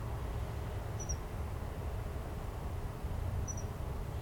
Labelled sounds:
Dunnock (Prunella modularis)
- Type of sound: flight call, nocturnal flight call
- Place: Châlons-en-Champagne, Marne, Grand Est, France
- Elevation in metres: 90
- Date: 2018-11-23 07:30